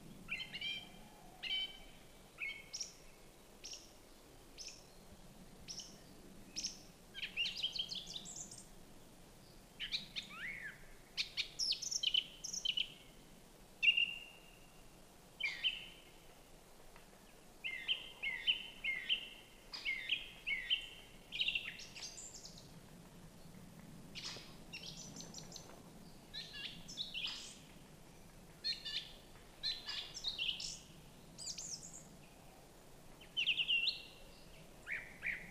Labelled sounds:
Song Thrush (Turdus philomelos)
- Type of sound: song